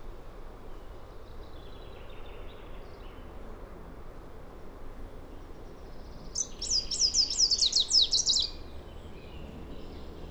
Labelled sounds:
Greenish Warbler (Phylloscopus trochiloides)
- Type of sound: song